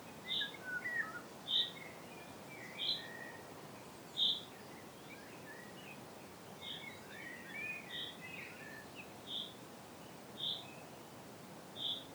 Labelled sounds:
Common Blackbird (Turdus merula)
- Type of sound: song
- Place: Bobingen / Schwettinger -in Bayern, Germany
- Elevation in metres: 516
- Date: 2019-06-03 16:00